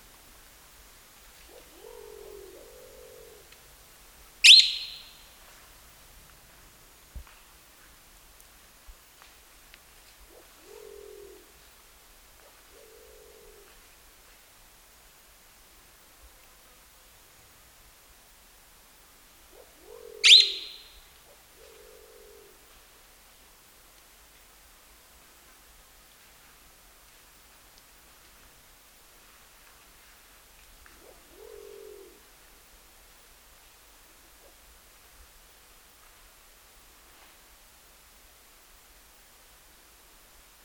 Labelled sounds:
Grey-headed Parakeet (Psittacula finschii)
- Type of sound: call